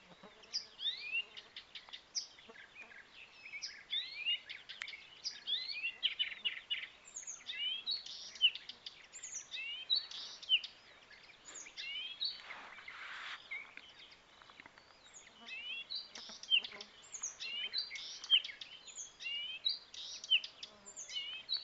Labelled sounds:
Blyth's Reed Warbler (Acrocephalus dumetorum)
- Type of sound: song